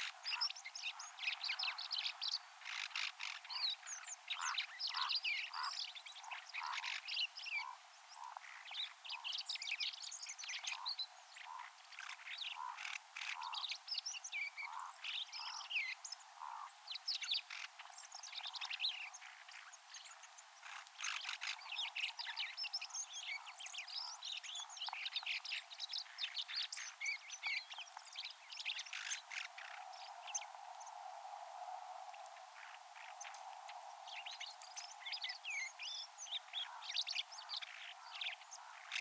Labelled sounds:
Lark Sparrow (Chondestes grammacus)